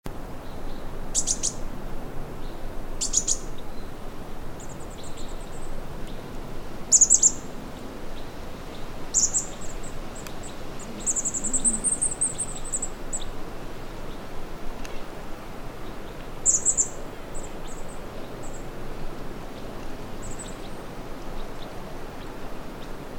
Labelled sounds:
Chestnut-backed Chickadee (Poecile rufescens)
- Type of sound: call
- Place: Rocky Point Bird Observatory, Metchosin, Vancouver Island, BC, Canada
- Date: 2012-09-01 09:19